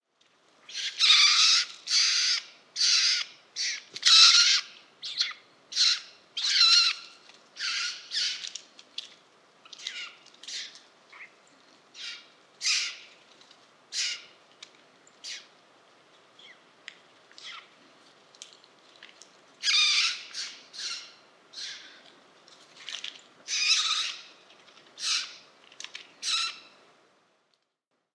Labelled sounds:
Siberian Jay (Perisoreus infaustus)
- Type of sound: call, begging or aggression call?
- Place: Styggrubba, Vilhelmina Municipality, Västerbottens län, Sweden
- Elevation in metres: 550
- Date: 2022-09-22 10:00